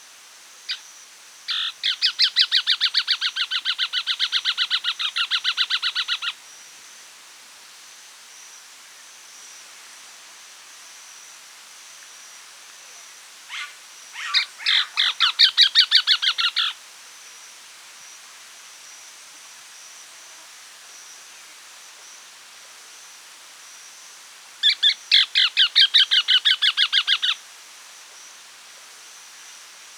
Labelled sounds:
Rusty-backed Spinetail (Cranioleuca vulpina)
- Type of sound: call, song, subsong
- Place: Rio Araguaia, Parque Estadual do Cantão, Pium, Tocantins, Brazil
- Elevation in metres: 170
- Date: 2000-01-24 10:30
- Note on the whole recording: DCB 304-11